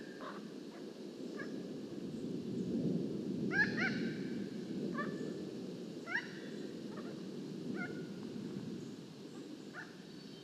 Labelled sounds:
Thick-billed Parrot (Rhynchopsitta pachyrhyncha)
- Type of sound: call